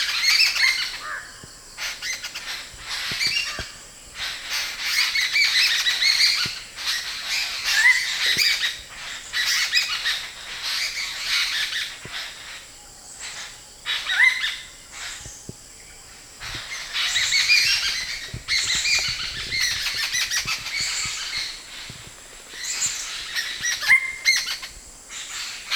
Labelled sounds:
Jungle Babbler (Argya striata)
- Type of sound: call